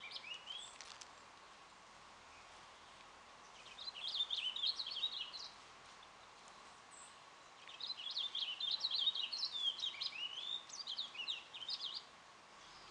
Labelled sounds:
Purple Finch (Haemorhous purpureus)
- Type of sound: song
- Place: La Malbaie, Charlevoix-Est, Québec, Canada
- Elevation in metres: 0
- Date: 2017-05-09 13:00